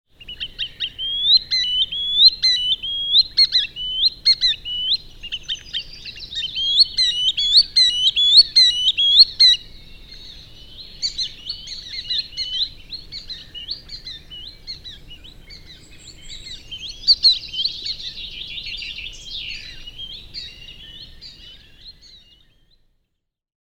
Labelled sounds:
Green Sandpiper (Tringa ochropus)
- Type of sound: flight call, song
- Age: adult
- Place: Larsbokärret, Tierp Municipality, Uppsala län, Sweden
- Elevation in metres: 40
- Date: 2020-06-04 07:01